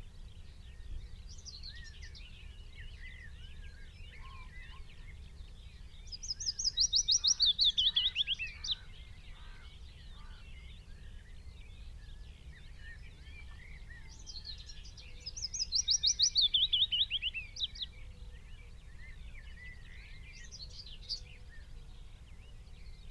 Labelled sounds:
Willow Warbler (Phylloscopus trochilus)
- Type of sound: song